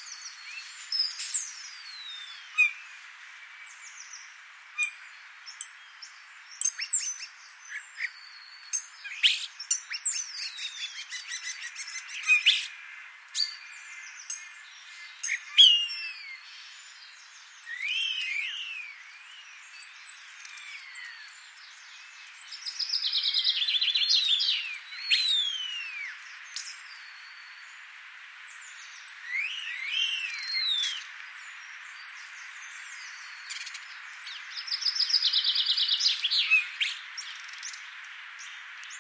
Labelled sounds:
Common Starling (Sturnus vulgaris)
- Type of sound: call